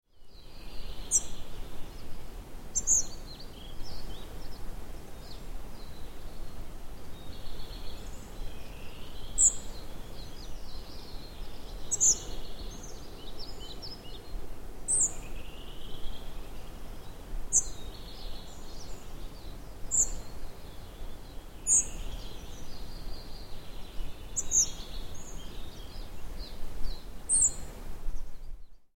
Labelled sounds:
Spotted Flycatcher (Muscicapa striata)
- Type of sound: song
- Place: Hotelli Kuusamon Portti, Kajaanintie 151, 93999 Kuusamo, Finland
- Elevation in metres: 214
- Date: 2011-06-04 04:18